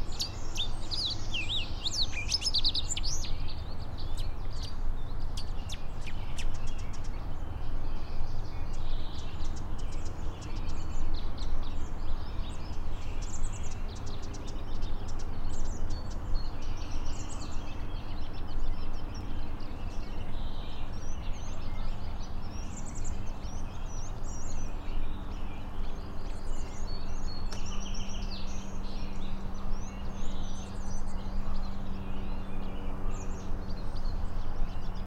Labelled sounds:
Sooty Fox Sparrow (Passerella unalaschcensis)
- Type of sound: song